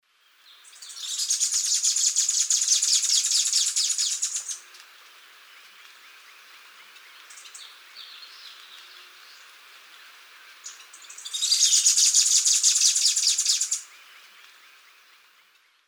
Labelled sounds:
Black-eared Hemispingus (Sphenopsis melanotis)
- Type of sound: duet
- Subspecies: melanotis
- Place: Napo: 'Cabañas San Isidro', 1-2 km SW Cosanga, Ecuador
- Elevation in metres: 2050